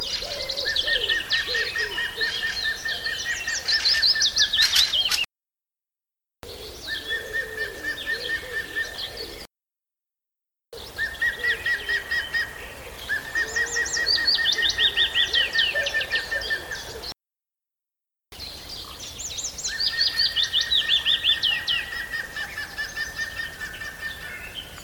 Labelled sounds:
European Green Woodpecker (Picus viridis)
- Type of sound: song
- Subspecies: viridis
- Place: Kuligow, Mazowieckie region, Poland
- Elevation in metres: 60
- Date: 2010-04-17
- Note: compilation of 4 song phrases, silence shortened in between